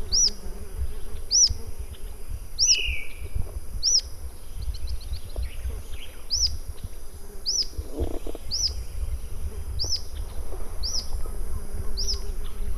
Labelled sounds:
Rough-legged Tyrannulet (Phyllomyias burmeisteri)
- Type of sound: song